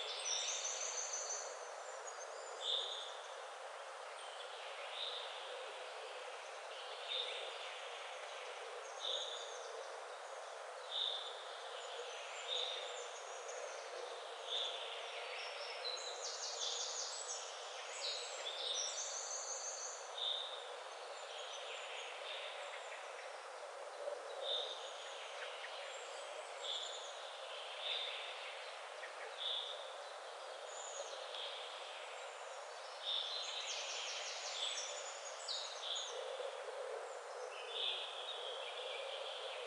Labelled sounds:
Common Chaffinch (Fringilla coelebs)